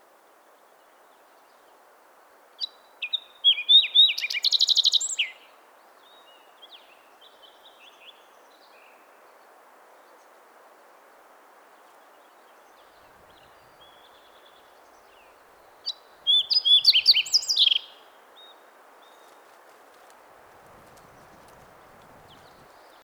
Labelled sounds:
Thick-billed Fox Sparrow (Passerella megarhyncha)
- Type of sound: song